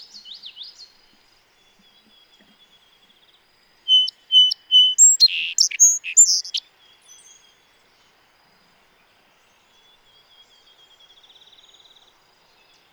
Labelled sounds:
Song Sparrow (Melospiza melodia)
- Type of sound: song